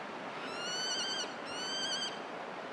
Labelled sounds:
Eleonora's Falcon (Falco eleonorae)
- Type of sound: flight call
- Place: Capo Sandalo (near La Caletta), Provincia del Sud Sardegna, Sardegna, Italy
- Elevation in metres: 60
- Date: 2021-10-02 12:00
- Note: Call in flight of a juv near the colony. Sound of the sea in background. +6dB